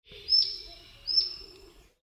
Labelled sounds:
Collared Flycatcher (Ficedula albicollis)
- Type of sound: call
- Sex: male
- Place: Sommeilles, Meuse, Alsace-Champagne-Ardenne-Lorraine, France
- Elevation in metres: 170
- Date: 2016-05-16 07:30
- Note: Male singing/calling from high up in canopy. Low-cut filter and slight noise reduction. Same bird as XC318880